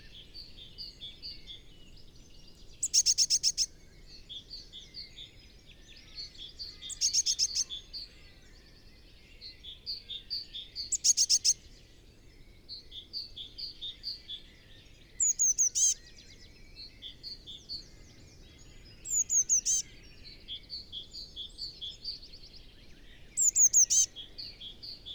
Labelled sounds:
Eurasian Blue Tit (Cyanistes caeruleus)
- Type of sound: song